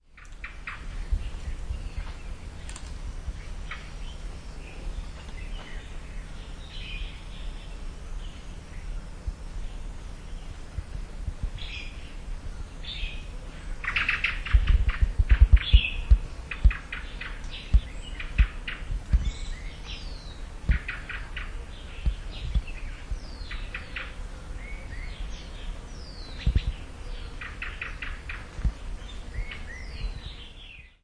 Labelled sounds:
Japanese Thrush (Turdus cardis)
- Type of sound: call
- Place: Hong Kong, Sai Kung District, New Territories, China
- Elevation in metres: 40
- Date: 2014-01-01 10:30